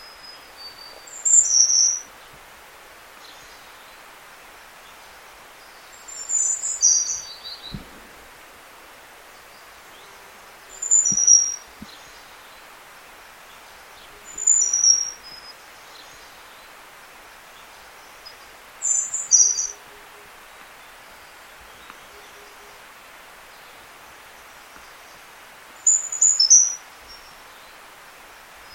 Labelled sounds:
Snowy-browed Flycatcher (Ficedula hyperythra)
- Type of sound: song
- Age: adult
- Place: Longcanggou, Yingjing, Sichuan, China
- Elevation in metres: 1800
- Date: 2016-06-10 08:30